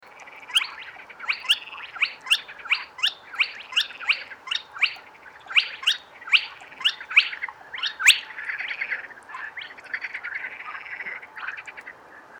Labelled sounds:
Spotted Crake (Porzana porzana)
- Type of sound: song
- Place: Gentbrugse Meersen (north), Gent, Oost-Vlaanderen, Belgium
- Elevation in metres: 0
- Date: 2016-07-04